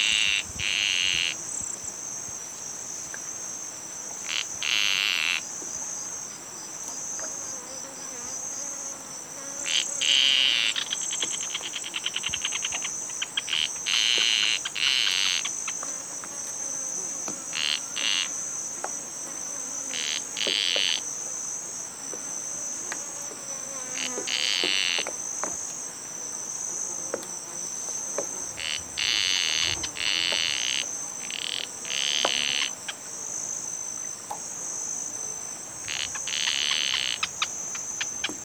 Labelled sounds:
White-bellied Spinetail (Mazaria propinqua)
- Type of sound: call